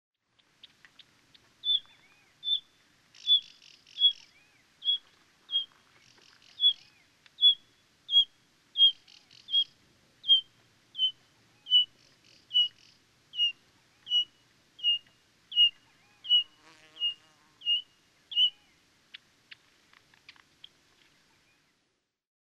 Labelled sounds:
Pririt Batis (Batis pririt)
- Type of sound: song
- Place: Brandvlei area, Northern Cape, South Africa
- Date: 2017-09-21 10:00